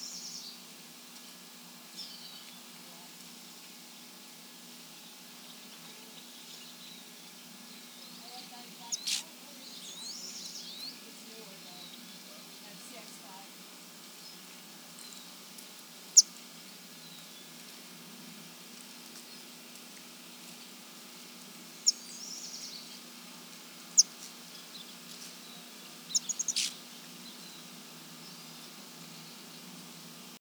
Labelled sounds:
Lark Sparrow (Chondestes grammacus)
- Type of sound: call
- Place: Lake Pueblo State Park, Pueblo County, Colorado, United States
- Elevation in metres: 1500
- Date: 2017-06-03 11:18